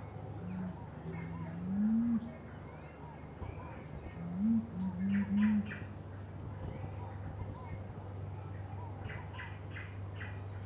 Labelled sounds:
Crestless Curassow (Mitu tomentosum)
- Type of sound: song